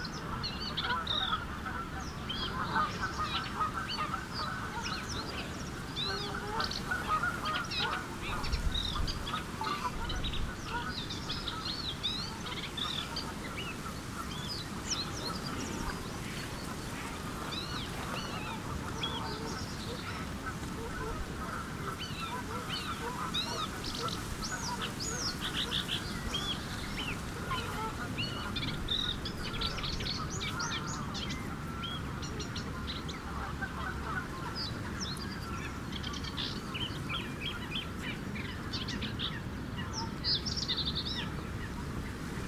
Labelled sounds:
Moustached Warbler (Acrocephalus melanopogon)
- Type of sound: song